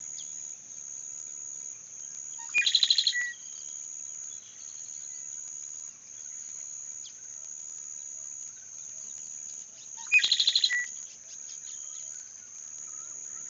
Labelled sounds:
Red-winged Blackbird (Agelaius phoeniceus)
- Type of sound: call, song
- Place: Camino al Cocodrilario, San Blas, Nayarit, Mexico
- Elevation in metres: 0
- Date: 2015-03-28 09:55